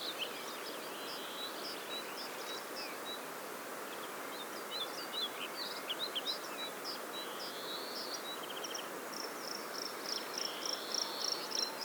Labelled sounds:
Bluethroat (Luscinia svecica)
- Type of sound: song